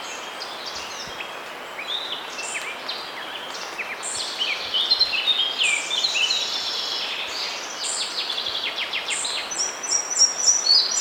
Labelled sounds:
Red-breasted Flycatcher (Ficedula parva)
- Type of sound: song